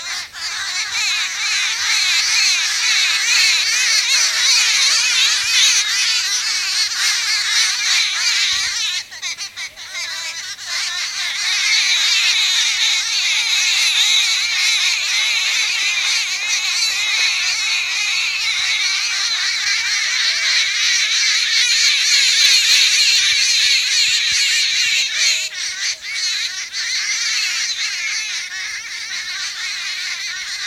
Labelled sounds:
Large Grey Babbler (Argya malcolmi)
- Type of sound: call